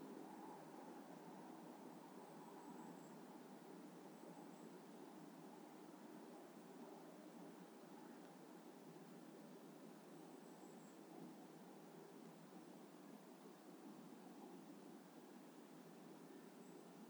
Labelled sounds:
Goldcrest (Regulus regulus)
- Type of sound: call